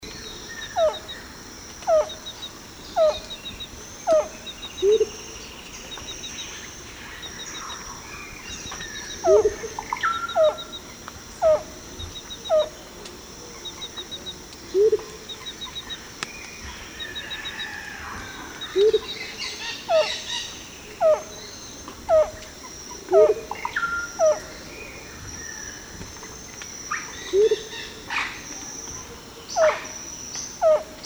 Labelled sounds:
Amazonian Antpitta (Hylopezus berlepschi)
- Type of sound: Song
- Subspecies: yessupi
- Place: Reserva Extrativista Alto Juruá. Foz do Breu, Brazil
- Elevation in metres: 230
- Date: 1999-09-12 07:55
- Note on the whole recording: In dense heliconias in várzea forest